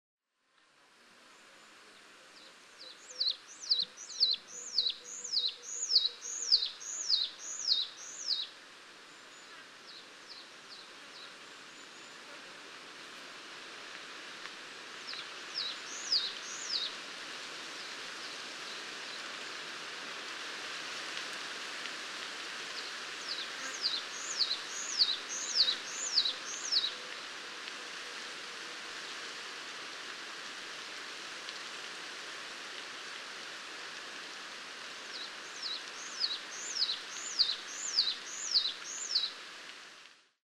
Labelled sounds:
Golden-breasted Bunting (Emberiza flaviventris)
- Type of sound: song
- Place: North of Kawambwa, Luapula province, Zambia
- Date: 2016-09-17 13:00